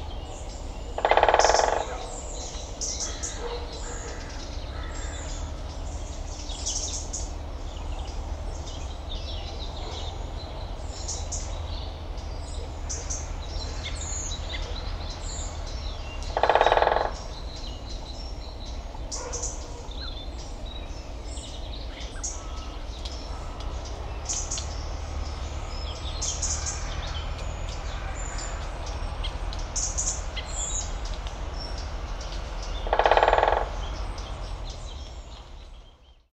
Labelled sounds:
Great Spotted Woodpecker (Dendrocopos major)
- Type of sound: drumming